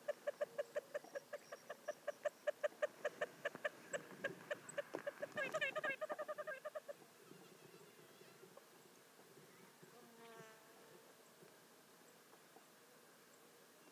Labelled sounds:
Lesser Nighthawk (Chordeiles acutipennis)